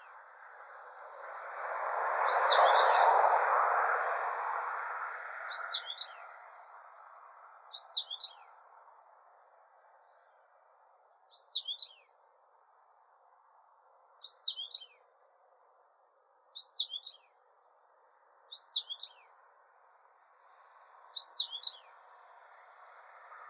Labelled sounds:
Cuban Vireo (Vireo gundlachii)
- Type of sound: song